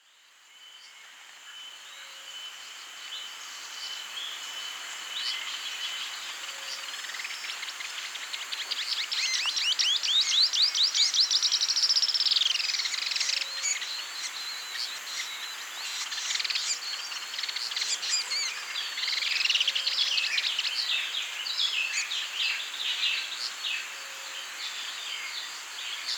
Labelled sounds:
Pale-headed Jacamar (Brachygalba goeringi)
- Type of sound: song
- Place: Finca La Envidia, Vereda Puna Puna, Tame, Arauca, Colombia
- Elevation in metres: 305
- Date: 2015-04-02 10:17